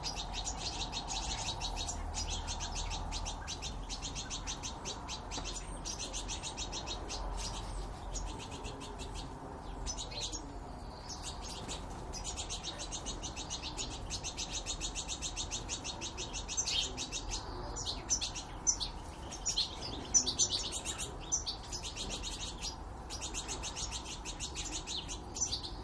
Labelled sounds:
European Goldfinch (Carduelis carduelis)